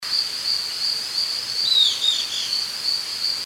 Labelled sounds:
Grey-breasted Flycatcher (Lathrotriccus griseipectus)
- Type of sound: song
- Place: Guayas: Cerro Blanco, Ecuador
- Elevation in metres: 50
- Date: 1993-11-16 08:00